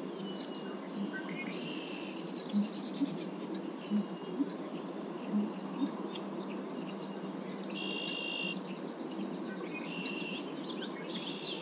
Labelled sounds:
Red-winged Blackbird (Agelaius phoeniceus)